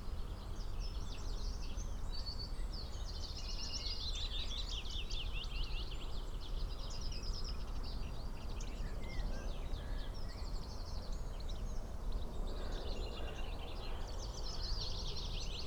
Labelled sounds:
Eurasian Blackcap (Sylvia atricapilla)
- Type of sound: song